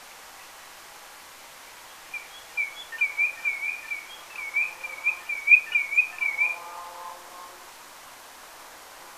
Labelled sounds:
Common Redshank (Tringa totanus)
- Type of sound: nocturnal flight call, song
- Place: La Roche-sur-Yon, Vendée, Pays de la Loire, France
- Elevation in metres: 60
- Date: 2021-04-22 23:10
- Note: SM4 ; Editing : Noise Reduction Pre-Amp: 26 dB ; Gain: 16 dB ; High pass filter: 1 kHz